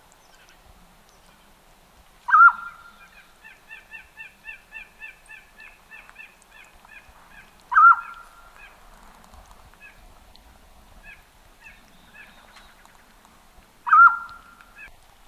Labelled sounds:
Mountain Quail (Oreortyx pictus)